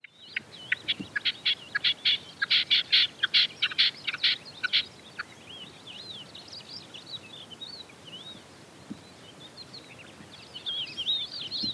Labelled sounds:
Red-legged Partridge (Alectoris rufa)
- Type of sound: song
- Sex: male
- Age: adult
- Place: Tanoeiro, Castro Marim, Faro, Portugal
- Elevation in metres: 80
- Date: 2020-05-02 20:25